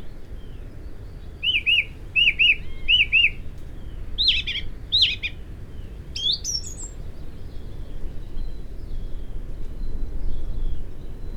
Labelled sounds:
Song Thrush (Turdus philomelos)
- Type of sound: song